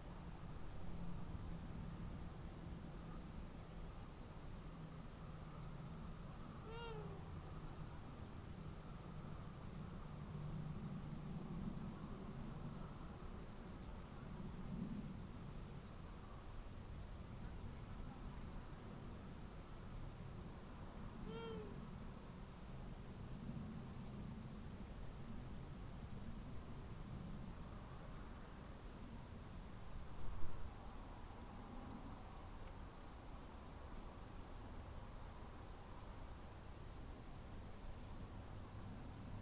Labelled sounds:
Long-eared Owl (Asio otus)
- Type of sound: song